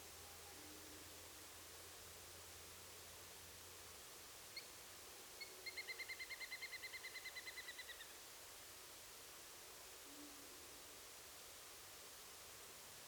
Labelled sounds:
Little Grebe (Tachybaptus ruficollis)
- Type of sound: song
- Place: Tjele, Viborg Municipality, Central Denmark Region, Denmark
- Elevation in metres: 10
- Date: 2022-06-29 01:00
- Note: In flight, passing